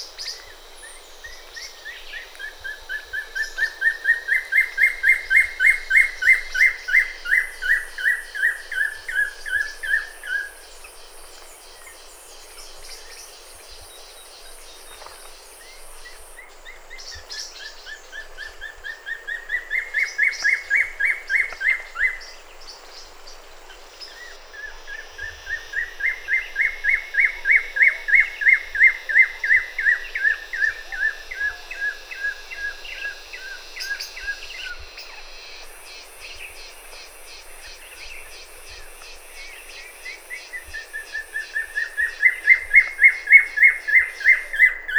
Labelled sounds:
Buff-throated Woodcreeper (Xiphorhynchus guttatus)
- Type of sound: canto